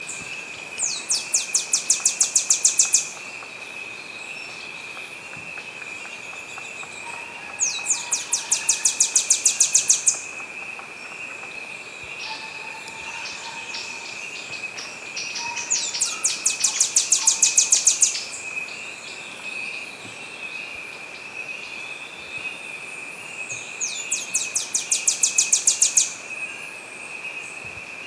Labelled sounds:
Montane Woodcreeper (Lepidocolaptes lacrymiger)
- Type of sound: song
- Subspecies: lacrymiger
- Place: El Morro road, Merida 2000 -, Venezuela
- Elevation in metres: 2400
- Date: 2000-07-29 09:00